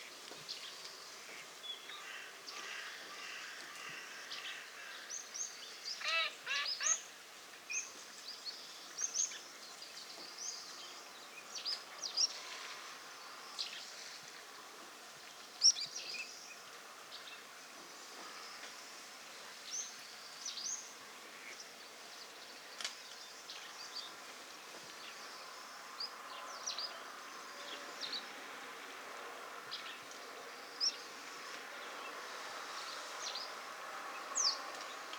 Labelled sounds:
White Wagtail (Motacilla alba)
- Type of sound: aberrant, call
- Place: Saulgé, Vienne, Aquitaine-Limousin-Poitou-Charentes, France
- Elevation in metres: 130
- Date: 2021-01-17 09:00